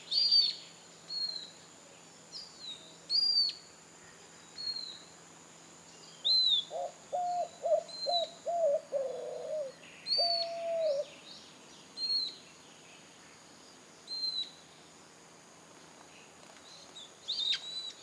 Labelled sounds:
Northern Beardless Tyrannulet (Camptostoma imberbe)